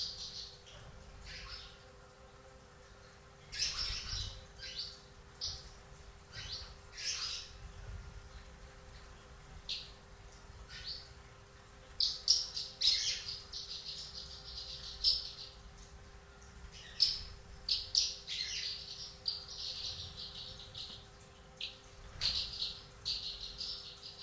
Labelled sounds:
Eurasian Crag Martin (Ptyonoprogne rupestris)